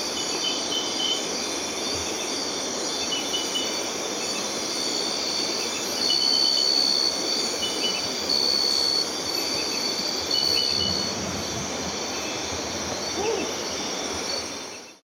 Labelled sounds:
Black-banded Owl (Strix huhula)
- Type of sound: call